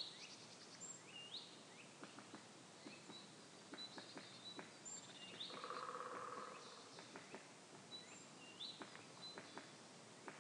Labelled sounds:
White-backed Woodpecker (Dendrocopos leucotos)
- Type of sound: drumming